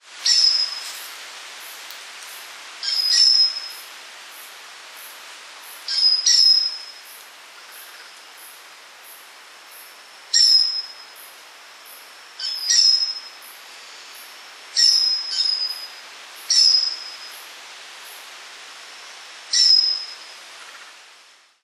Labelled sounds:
Coleto (Sarcops calvus)
- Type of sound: call
- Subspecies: melanonotus
- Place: Mount Kanlaon, Negros, Philippines
- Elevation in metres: 2300
- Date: 2012-03-14 09:30